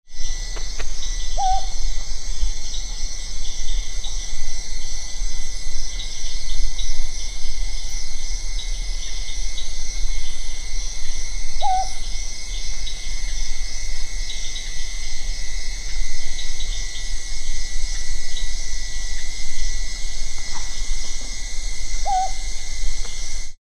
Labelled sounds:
Collared Scops Owl (Otus lettia)
- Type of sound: call
- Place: Mile 57 camp, Tenasserim, Myanmar
- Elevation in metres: 85
- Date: 2006-10-20 06:00